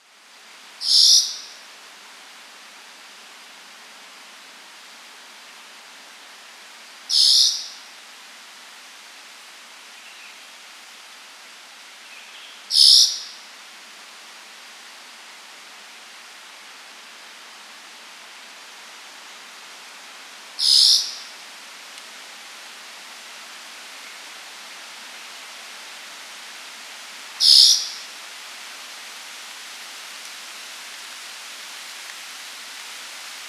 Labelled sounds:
Blue Whistling Thrush (Myophonus caeruleus)
- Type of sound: call
- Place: near Haew Suwat Waterfall, Khao Yai National Park, Thailand
- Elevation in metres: 650
- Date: 2016-04-27 07:00